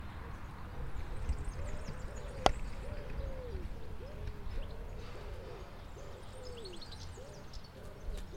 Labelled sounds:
European Serin (Serinus serinus)
- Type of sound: song
- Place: Tarragonès (near Cambrils), Tarragona, Catalunya, Spain
- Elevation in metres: 30
- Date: 2020-05-12 09:30